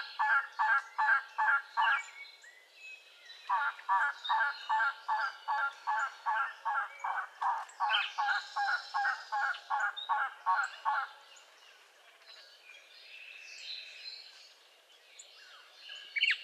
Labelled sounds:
Elegant Trogon (Trogon elegans)
- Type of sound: song